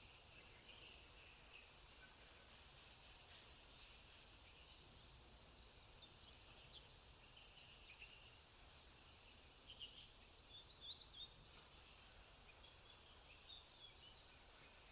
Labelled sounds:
Yellow-bellied Tit (Pardaliparus venustulus)